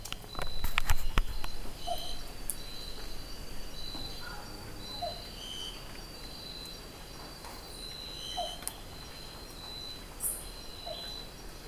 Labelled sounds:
Luzon Hawk-Owl (Ninox philippensis)
- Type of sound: call
- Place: Sibaliw Research Station Panay, Philippines
- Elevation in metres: 800
- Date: 2017-03-21 20:00